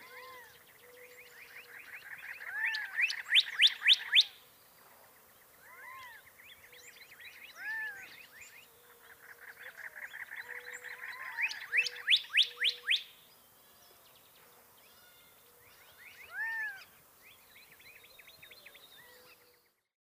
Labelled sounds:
Pyrrhuloxia (Cardinalis sinuatus)
- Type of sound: song